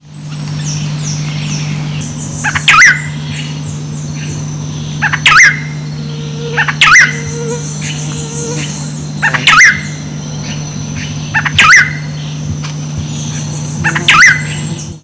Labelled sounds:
Long-billed Wren (Cantorchilus longirostris)
- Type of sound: song
- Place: Estação Ecológica Juréia-Itatins, Peruíbe, São Paulo -SP, Brazil
- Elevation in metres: 6
- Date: 2008-11-15